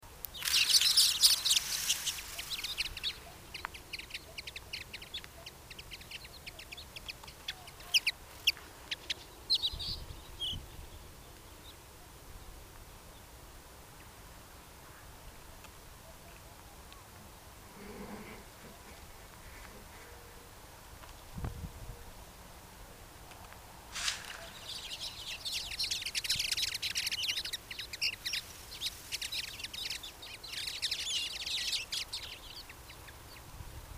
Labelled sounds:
Common Linnet (Linaria cannabina)
- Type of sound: call, flight call
- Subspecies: cannabina
- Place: Warszawa (near Warsaw), Warszawa, Mazowieckie, Poland
- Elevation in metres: 80
- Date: 2012-01-29 15:00
- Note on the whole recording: Wintering folck